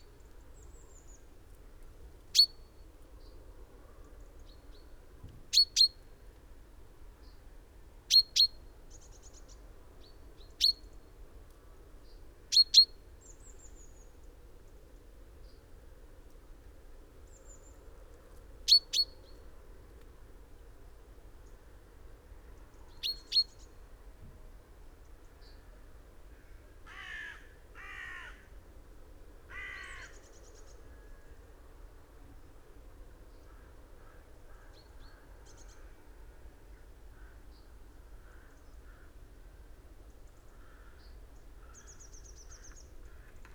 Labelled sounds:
Common Chaffinch (Fringilla coelebs)
- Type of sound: call
- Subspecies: coelebs
- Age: adult
- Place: Ryedale District (near Helperthorpe), North Yorkshire, England, United Kingdom
- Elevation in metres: 80
- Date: 2022-01-22 07:59